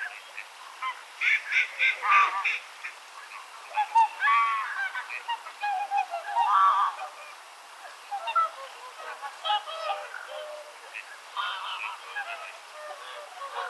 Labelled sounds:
Whooper Swan (Cygnus cygnus)